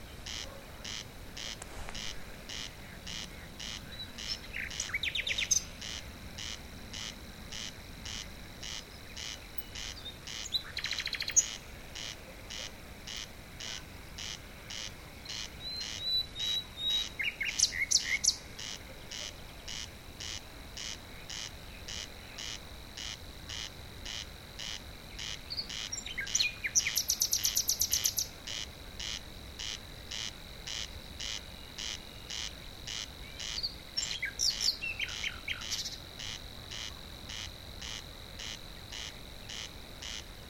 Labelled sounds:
Common Nightingale (Luscinia megarhynchos)
- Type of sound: song
- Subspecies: megarhynchos
- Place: Drégelypalánk, Veľký Krtíš, Banskobystrický kraj, Hungary
- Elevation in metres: 130
- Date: 2016-06-11 00:30